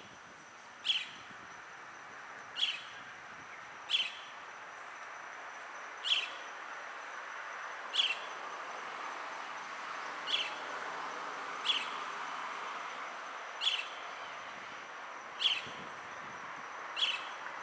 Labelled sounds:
Boat-billed Flycatcher (Megarynchus pitangua)
- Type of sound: song